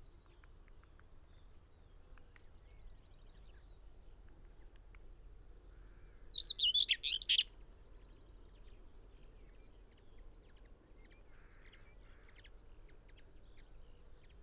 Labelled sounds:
Common Whitethroat (Curruca communis)